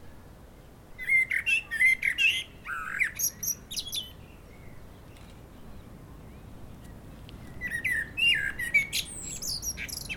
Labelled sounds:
Common Blackbird (Turdus merula)
- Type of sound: song